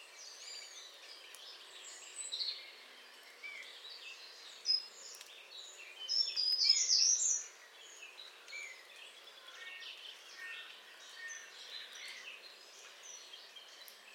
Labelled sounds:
Short-toed Treecreeper (Certhia brachydactyla)
- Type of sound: song